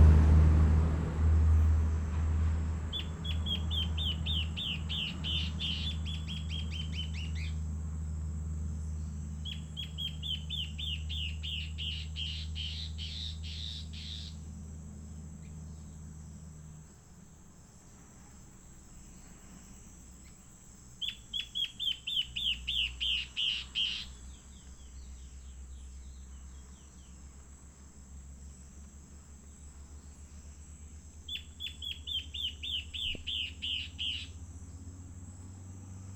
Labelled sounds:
Peruvian Warbling Antbird (Hypocnemis peruviana)
- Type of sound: song